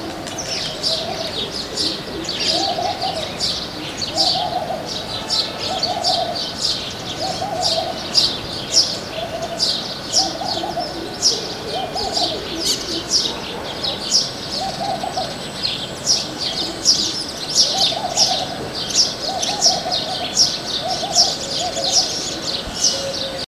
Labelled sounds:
Laughing Dove (Spilopelia senegalensis)
- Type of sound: song